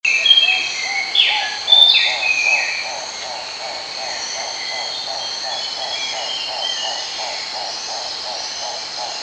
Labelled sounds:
Livingstone's Turaco (Tauraco livingstonii)
- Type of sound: call
- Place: Nyumbanitu, Udzungwa Mts, Iringa Region, Tanzania
- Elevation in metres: 1720
- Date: 1992-03-23 06:20
- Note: Begins very abrupt and ends very abrupt - seems to have the fastest song/call sequence of the "green turacos" The taxon in the Udzungwas have puzzled me for a number of years – but maybe it is just straight forward and simple – thanks to an eye-opener of a book by Chittenden et al. (2012). Which subspecies is it then? Well according to good old and thorough Mackworth-Praed&Grant (African handbook of birds - series) it is T. l. cabanisi across (east-west) Tanzania and in coastal area from Pangani (Tanzania) to the Zambezi River it is reichenowi – contra Chittenden et al. (op.cit.). The taxon in the Ndundulu of southern Tz are much bluer on wing, tail and back – looking rather like Schalow’s Turaco (T. schalowi). This in contrast to IOC (world species list) how mention reichenowi as being the one in the highlands of Tanzania. There is surely something here that needs to be sorted out. The fine recordings from Zambia clearly point out that that the taxon in the Ndundulu is more related to, voice wise, livingstonii. But for the moment I’ll leave out the subspecies name